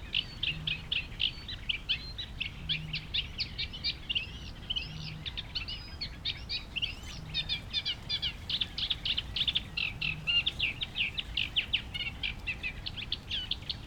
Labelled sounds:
Eurasian Reed Warbler (Acrocephalus scirpaceus)
- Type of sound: song